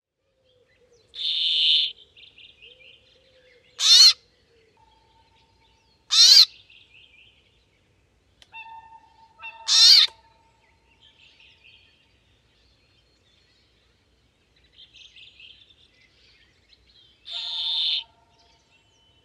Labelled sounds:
Brambling (Fringilla montifringilla)
- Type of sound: call, song
- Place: Kråkenvägen, Nordmaling Municipality, Västerbotten County, Sweden
- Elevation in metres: 10
- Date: 2023-05-08 06:00